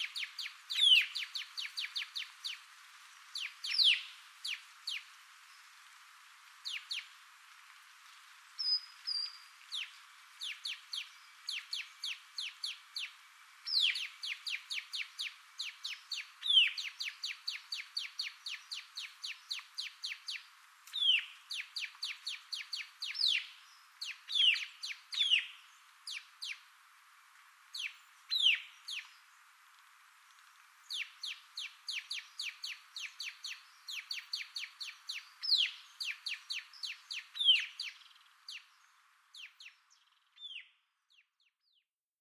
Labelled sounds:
White-capped Tanager (Sericossypha albocristata)